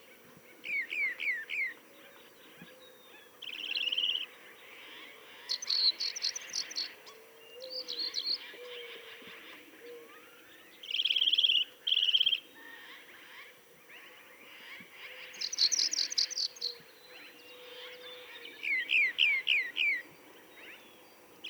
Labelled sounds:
Rock Wren (Salpinctes obsoletus)
- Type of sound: song